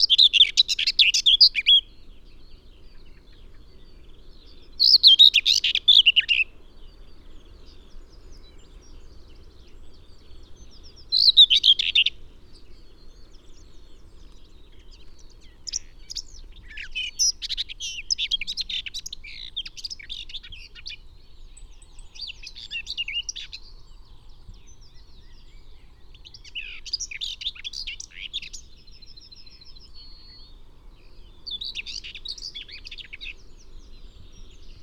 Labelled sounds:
Common Whitethroat (Curruca communis)
- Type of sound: song